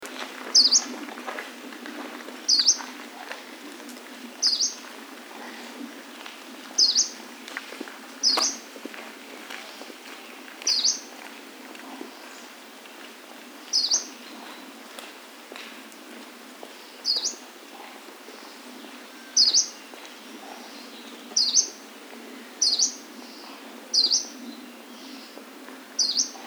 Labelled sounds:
Hume's Leaf Warbler (Phylloscopus humei)
- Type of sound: call
- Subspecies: humei
- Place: Melghat Tiger Reserve, Maharashtra, India
- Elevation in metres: 650
- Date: 2013-02-01 09:00
- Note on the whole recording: Identification based on comparison with other recordings, and location. A different bird to XC128094, XC128095